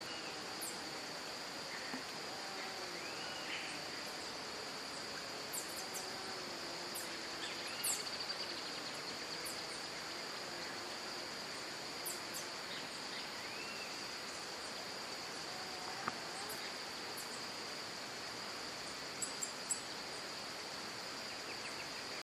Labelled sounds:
Green-headed Tanager (Tangara seledon)
- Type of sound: call
- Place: Siderópolis, Santa Catarina, Brazil
- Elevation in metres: 110
- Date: 2012-05-11 17:00